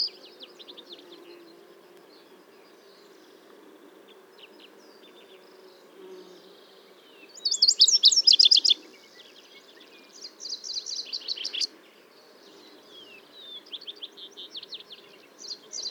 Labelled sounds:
Lazuli Bunting (Passerina amoena)
- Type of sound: song